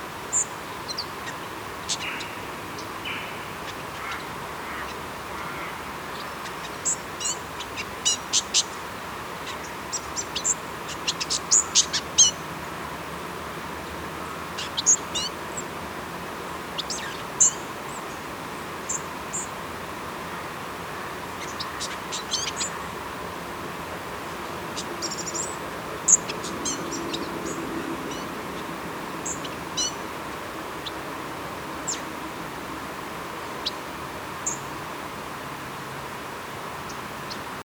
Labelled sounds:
Tasmanian Thornbill (Acanthiza ewingii)
- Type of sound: call